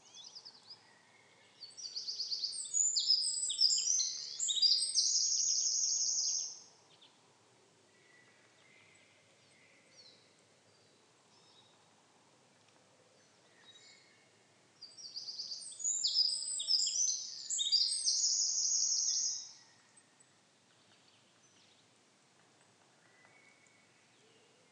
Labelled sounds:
Eurasian Wren (Troglodytes troglodytes)
- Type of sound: song